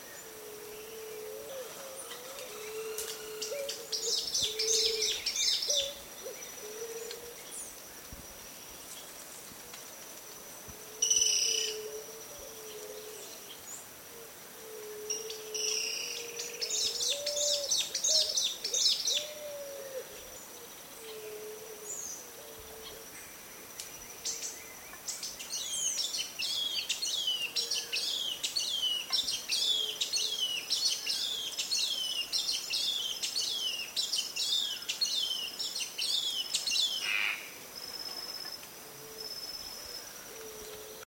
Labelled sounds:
Magpie Tanager (Cissopis leverianus)